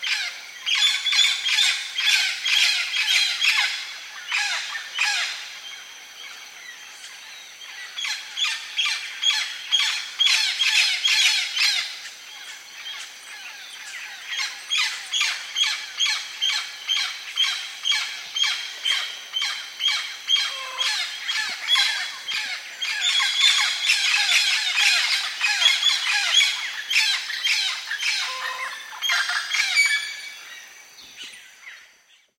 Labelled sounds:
Orange-winged Amazon (Amazona amazonica)
- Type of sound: call